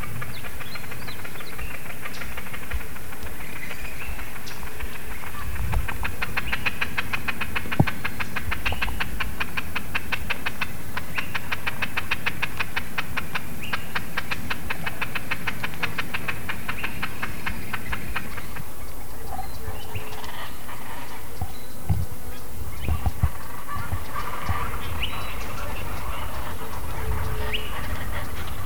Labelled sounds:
West Mexican Chachalaca (Ortalis poliocephala)
- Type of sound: call, song
- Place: Guiengola ruins, NW of Tehuantepec, Oaxaca, Mexico
- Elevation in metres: 90
- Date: 2000-03-15 07:45
- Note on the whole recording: Firrst calls, then distant song from several individuals in dense deciduous thorn scrub